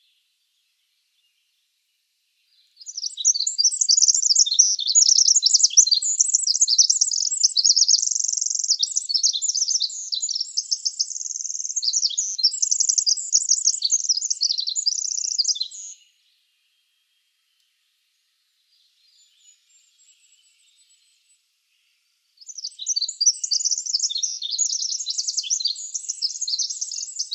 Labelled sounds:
Pacific Wren (Troglodytes pacificus)
- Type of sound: song